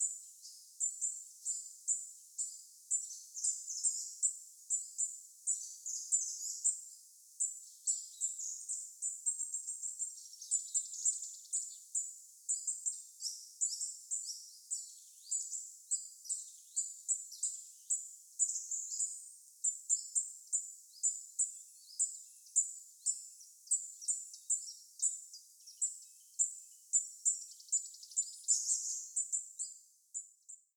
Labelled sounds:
Hawfinch (Coccothraustes coccothraustes)
- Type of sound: call